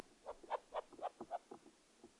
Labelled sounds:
Short-eared Owl (Asio flammeus)
- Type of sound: alarm call
- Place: Lawki Swamp, Biebrza NP, Gm. Trzcianne, moniecki, podlaskie, Poland
- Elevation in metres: 100
- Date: 2020-06-23 2:20